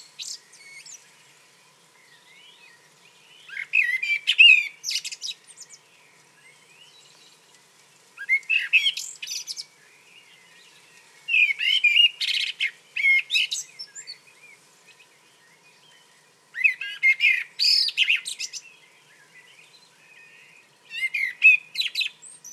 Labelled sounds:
Common Blackbird (Turdus merula)
- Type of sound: song